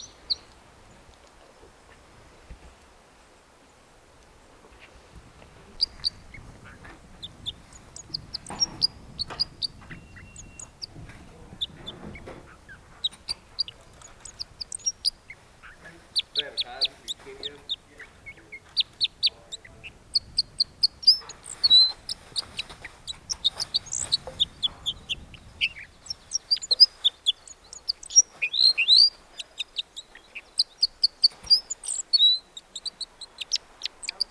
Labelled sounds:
Red Crossbill (Loxia curvirostra)